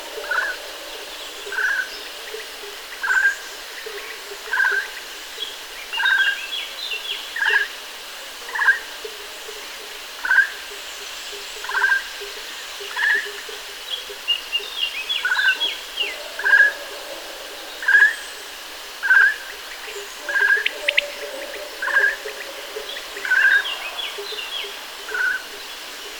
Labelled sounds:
Eurasian Jay (Garrulus glandarius)
- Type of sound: call
- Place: Ordizan, Hautes-Pyrénées, Languedoc-Roussillon Midi-Pyrénées, France
- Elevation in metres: 480
- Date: 2016-06-16 16:00
- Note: Recorded with Tascam DR05 and amplified parabole Wildtronics, mono model - Normalized with Audacity, Filter Bass - 65 - ORDIZAN, Martimèse - 16/06/2016 16h00 PM - Rumbles (borborygmes). Stream in background